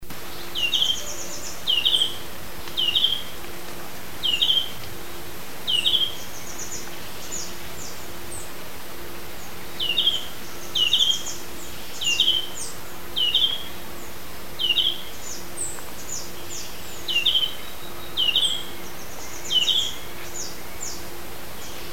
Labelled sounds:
Guianan Tyrannulet (Zimmerius acer)
- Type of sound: song
- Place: Serra de Baturité, Ceará, Brazil
- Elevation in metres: 700
- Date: 2005-07-28 06:00